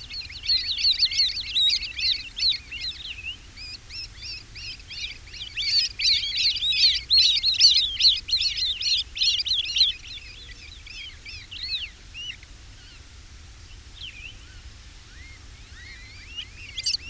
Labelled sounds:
Biscutate Swift (Streptoprocne biscutata)